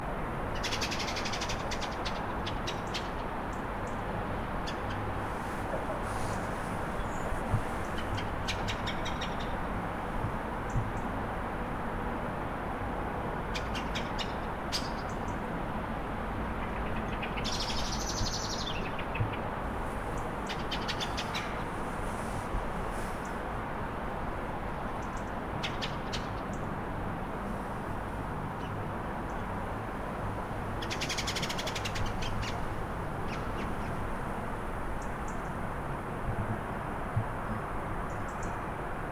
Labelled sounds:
Black-throated Thrush (Turdus atrogularis)
- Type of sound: call, flight call
- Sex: female
- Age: adult
- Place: Hoograven-Noord, Utrecht, Utrecht, Netherlands
- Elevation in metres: 0
- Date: 2021-01-16 17:09
- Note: Calling from apple tree. With a male and female Blackbird (T. merula) nearby. The female Blackbird took off just before this recording. At certain moment the male Blackbird calls and then takes off (0:16), the Black-throated Thrush calls a bit more and then follows the Blackbird. The last sequence in this recording (0:30) is the thrush taking off and flying away. To roost probably. Sunset was 17:01. Note the 'yeep' notes at the end